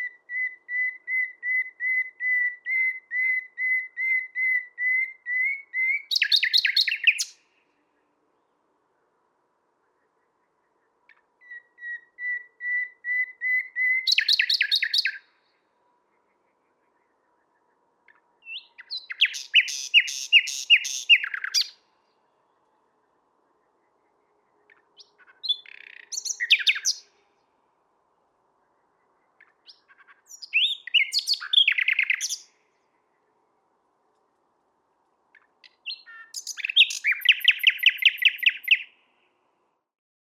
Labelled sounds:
Common Nightingale (Luscinia megarhynchos)
- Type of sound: song